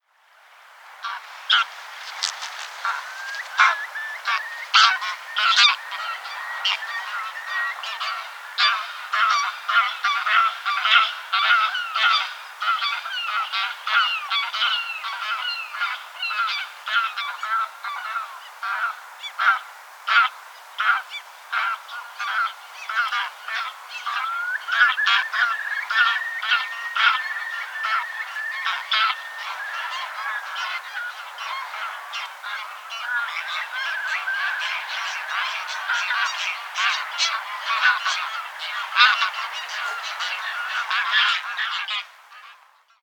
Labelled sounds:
Greylag Goose (Anser anser)
- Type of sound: flight call
- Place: Dønna, Nordland, Norway
- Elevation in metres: 240
- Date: 2015-05-19 07:00